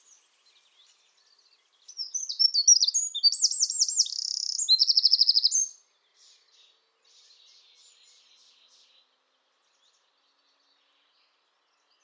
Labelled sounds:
Eurasian Wren (Troglodytes troglodytes)
- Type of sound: song
- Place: Arrondissement de Nantes (near Thouaré-sur-Loire), Loire-Atlantique, Pays de la Loire, La Sauterelle, France
- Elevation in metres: 10
- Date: 2022-05-06 07:38